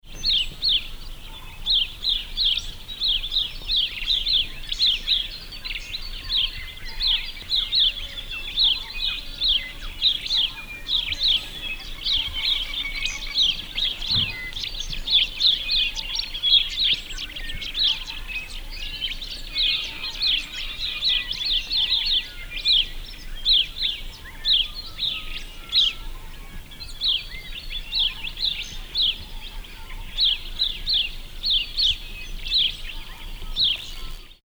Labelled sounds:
Horsfield's Bronze Cuckoo (Chrysococcyx basalis)
- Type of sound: call
- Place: Cunnamulla, Paroo Shire, Queensland, Australia
- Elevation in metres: 200
- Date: 2016-09-03 07:00
- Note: House Sparrow-like calls. Two birds calling